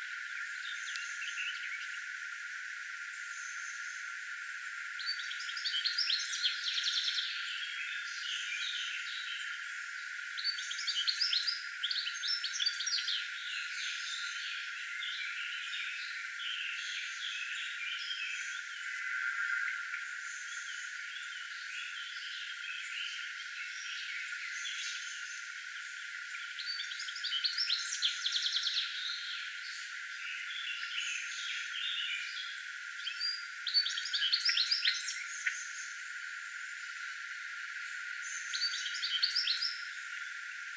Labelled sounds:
European Goldfinch (Carduelis carduelis)
- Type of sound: song